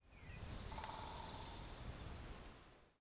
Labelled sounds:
Short-toed Treecreeper (Certhia brachydactyla)
- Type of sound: song
- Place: Roussayrolles, Tarn, Occitanie, France
- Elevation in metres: 480
- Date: 2017-03-11 16:00